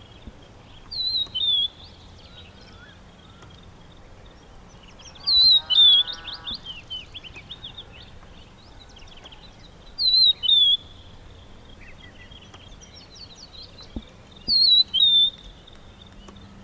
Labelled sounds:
Rufous-naped Lark (Mirafra africana)
- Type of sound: call